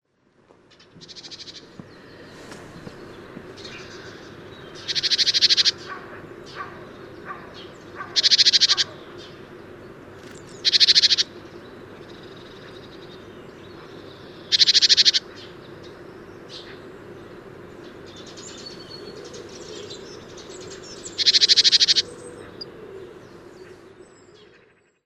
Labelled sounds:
Great Tit (Parus major)
- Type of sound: call
- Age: adult
- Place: Nävekvarn, Nyköping Municipality, Södermanlands län, Sweden
- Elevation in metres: 40
- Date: 2020-04-10 05:00